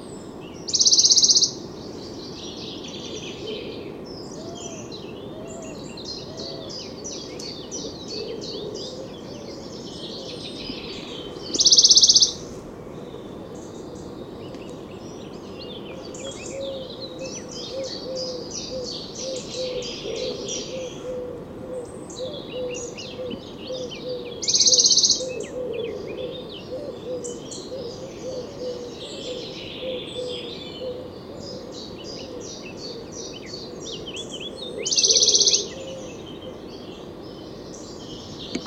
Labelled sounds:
Western Bonelli's Warbler (Phylloscopus bonelli)
- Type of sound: song